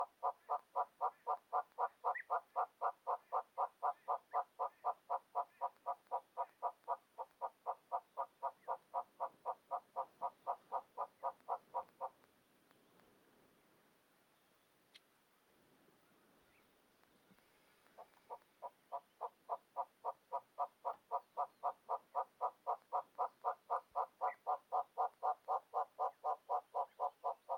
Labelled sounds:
Von der Decken's Hornbill (Tockus deckeni)
- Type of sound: song
- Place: Ngulia Lodge, Tsavo West NP, Kenya
- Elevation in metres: 950
- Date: 2015-10-24 16:30